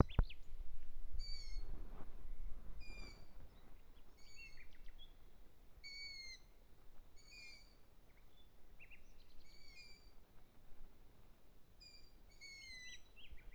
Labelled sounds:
Long-eared Owl (Asio otus)
- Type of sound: begging call, song
- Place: Segarra (near Sant Guim de Freixenet), Lérida, Cataluña, Spain
- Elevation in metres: 700
- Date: 2019-05-22 23:00